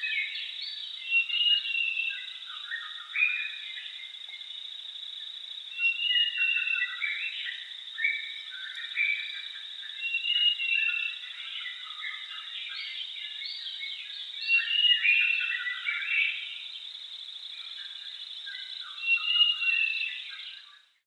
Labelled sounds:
Grey-throated Tit-Flycatcher (Myioparus griseigularis)
- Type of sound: song